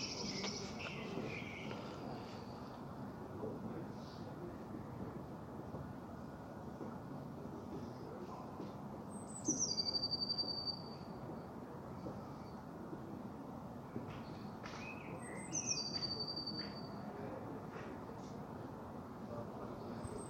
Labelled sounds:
Eurasian Blue Tit (Cyanistes caeruleus)